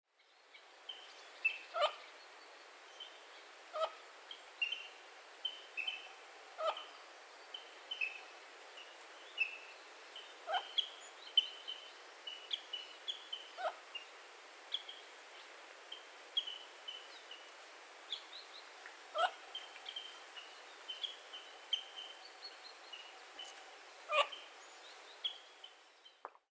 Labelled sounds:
Eurasian Teal (Anas crecca)
- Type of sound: call
- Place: Gmina Iłowo-Osada (near Iłowo-Osada), Działdowo County, Warmian-Masurian Voivodeship, Poland
- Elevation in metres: 140
- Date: 2015-10-04 10:00